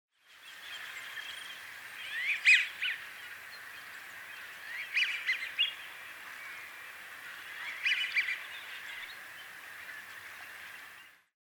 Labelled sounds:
American Wigeon (Mareca americana)
- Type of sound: call
- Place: Tijuana Slough NWR, trail from south end of 5th street, Imperial Beach, California, United States
- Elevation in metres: 0
- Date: 2012-03-23 09:54